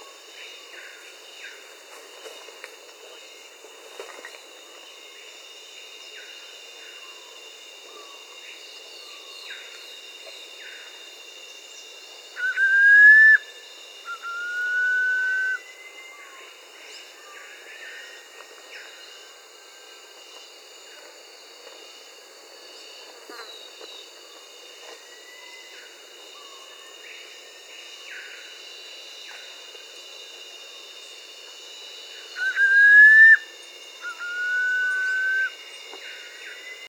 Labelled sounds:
Eastern Striolated Puffbird (Nystalus striolatus)
- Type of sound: song